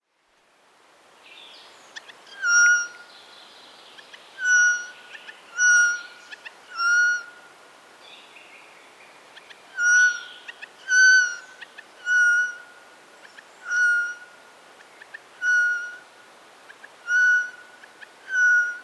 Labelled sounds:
Eurasian Jay (Garrulus glandarius)
- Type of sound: song
- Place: Võiera, Põhja-Pärnumaa Rural Municipality, Pärnu maakond, Estonia
- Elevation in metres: 40
- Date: 2022-04-16 10:30